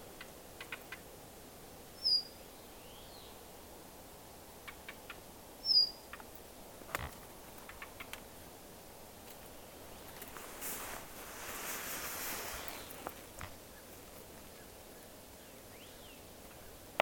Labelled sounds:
Island Thrush (Turdus poliocephalus)
- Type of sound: call